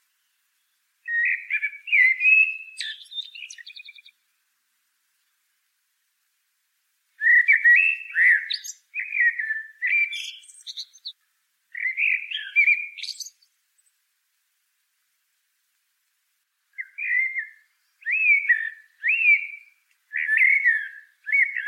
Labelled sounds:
Common Blackbird (Turdus merula)
- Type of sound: song